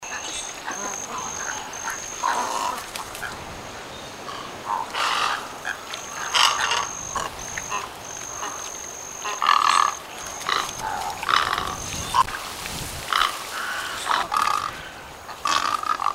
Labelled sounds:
Great Egret (Ardea alba)
- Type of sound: call
- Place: United States Arthur R. Mitchell Loxahatchee Natonal Wildlife Refuge, Palm Beach, Florida, United States
- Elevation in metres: 0
- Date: 2013-04-12 14:30